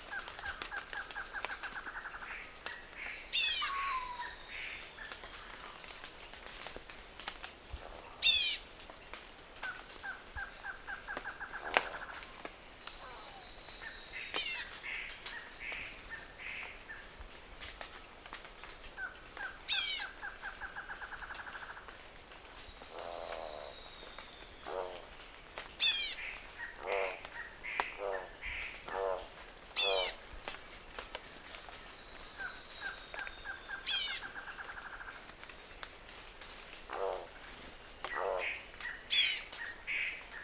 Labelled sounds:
Bay-headed Tanager (Tangara gyrola)
- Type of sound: call